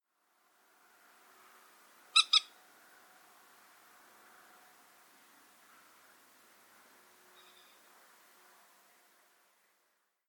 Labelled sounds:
Common Moorhen (Gallinula chloropus)
- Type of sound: nocturnal flight call
- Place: Abcoude, De Ronde Venen, Utrecht, Netherlands
- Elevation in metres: 0
- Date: 2020-06-22 02:00